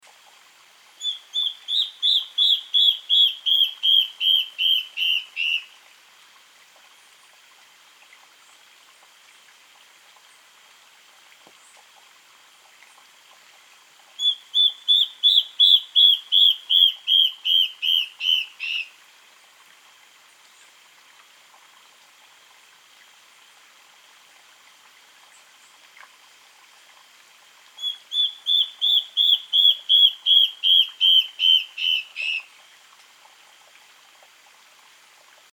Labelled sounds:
Black-faced Antbird (Myrmoborus myotherinus)
- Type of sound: song
- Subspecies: elegans
- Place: Maycu NR, Zamora Chinchipe, Ecuador
- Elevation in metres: 1000
- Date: 2018-04-01